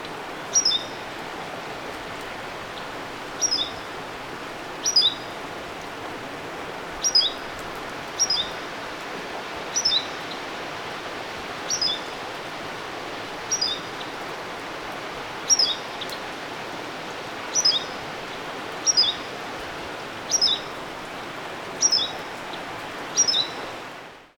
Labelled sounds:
Tepui Wren (Troglodytes rufulus)
- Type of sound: song